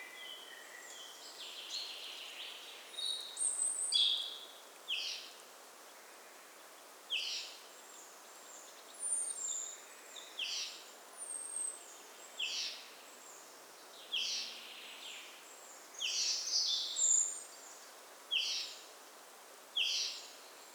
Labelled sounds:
Common Chaffinch (Fringilla coelebs)
- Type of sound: call